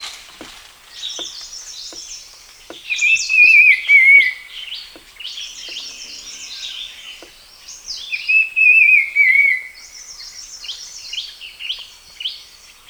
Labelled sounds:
Spectacled Barwing (Actinodura ramsayi)
- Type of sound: song
- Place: Doi angkhang, Thailand
- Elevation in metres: 1600
- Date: 2021-03-08 10:00